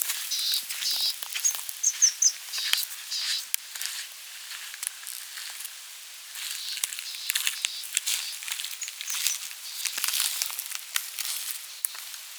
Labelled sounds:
Black-tailed Gnatcatcher (Polioptila melanura)
- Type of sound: song
- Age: adult
- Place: Green Valley, Pima County, Arizona, United States
- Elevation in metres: 1300
- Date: 2020-10-11 14:00